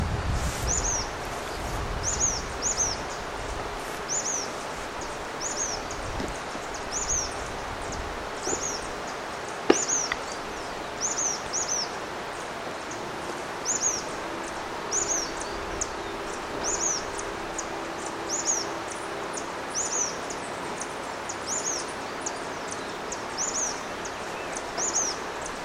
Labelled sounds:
White-fronted Tyrannulet (Phyllomyias zeledoni)
- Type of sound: call
- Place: Paraiso Quetzal, Cerro de la Muerte, Km 70, San Jose Prov., Costa Rica
- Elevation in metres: 2800
- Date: 2013-01-12 10:00